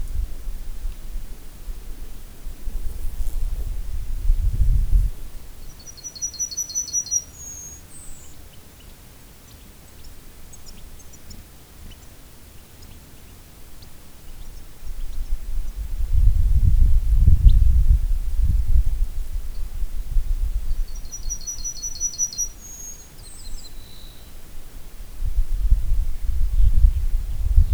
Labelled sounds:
Yellowhammer (Emberiza citrinella)
- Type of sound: song